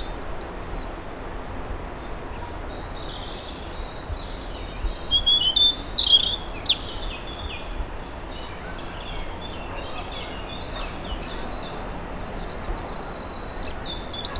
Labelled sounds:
European Robin (Erithacus rubecula)
- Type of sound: song